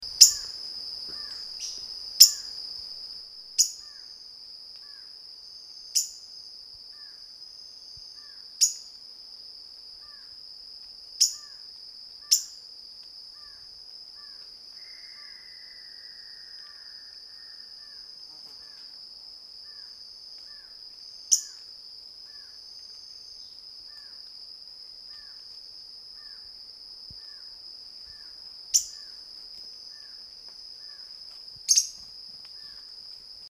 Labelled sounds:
Rufous-breasted Leaftosser (Sclerurus scansor)
- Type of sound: alarm call
- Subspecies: scansor
- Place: AM Argentina Mocona NP, Argentina
- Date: 2011-01-10 7:00